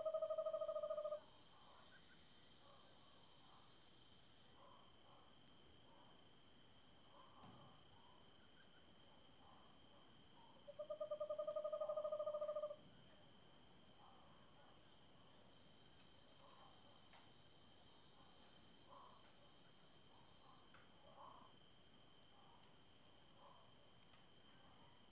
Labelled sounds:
Eastern Screech Owl (Megascops asio)
- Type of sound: call